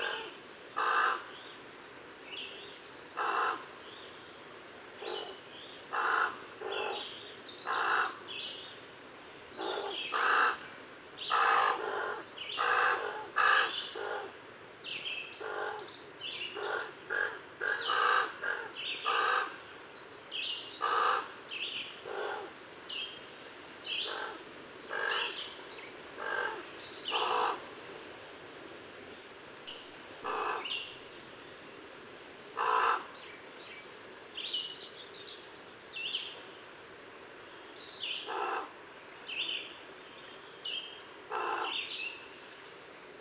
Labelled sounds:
Northern Raven (Corvus corax)